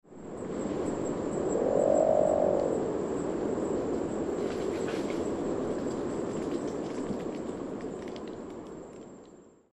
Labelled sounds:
Pacific Imperial Pigeon (Ducula pacifica)
- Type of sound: call
- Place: Tengatangi, Atiu, Cook Islands, New Zealand
- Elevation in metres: 20
- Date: 2012-07-30 15:08
- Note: Bird feeding in top strata of coastal rainforest. Recording equipment: Telinga Pro 7 Stereo Dat Mic, Sound Devices 702